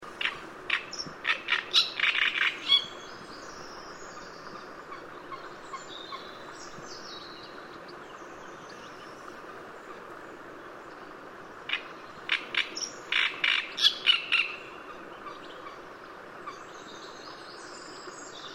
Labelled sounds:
Great Reed Warbler (Acrocephalus arundinaceus)
- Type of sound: song
- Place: Riu Montsant, Margalef, El Priorat, Catalonia, Spain
- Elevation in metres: 380
- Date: 2013-07-07 08:50
- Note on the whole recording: Short song. In a very small reedbed